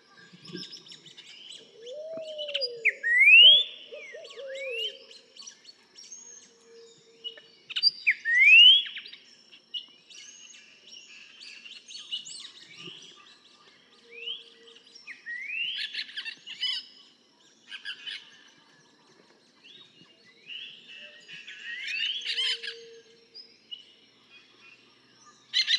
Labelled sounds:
Cinnamon-bellied Saltator (Saltator grandis)